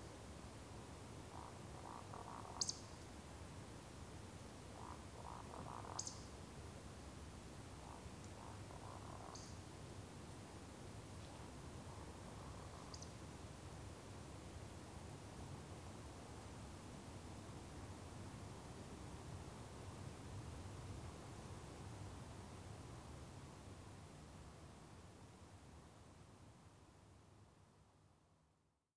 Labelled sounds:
Eurasian Woodcock (Scolopax rusticola)
- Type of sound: song